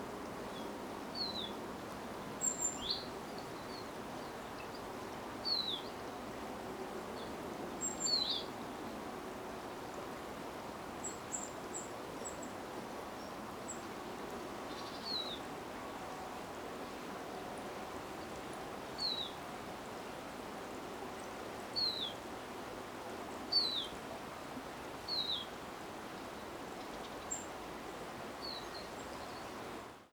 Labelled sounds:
Eurasian Siskin (Spinus spinus)
- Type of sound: call
- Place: Migné-Auxances, Vienne, Nouvelle-Aquitaine, France
- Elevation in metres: 70
- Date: 2020-11-14 10:00